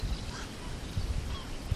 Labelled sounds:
Black-crowned Night Heron (Nycticorax nycticorax)
- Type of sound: call
- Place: Estrada do Balneário, PARNA Lagoa do Peixe, Mostardas, Rio Grande do Sul, Brazil
- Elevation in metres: 0
- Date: 2013-10-26 18:00
- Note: In flight over marsh